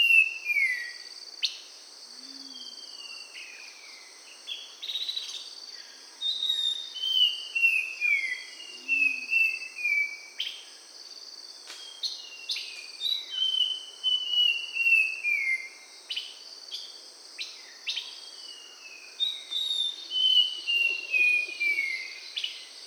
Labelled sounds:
Moustached Babbler (Malacopteron magnirostre)
- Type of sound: song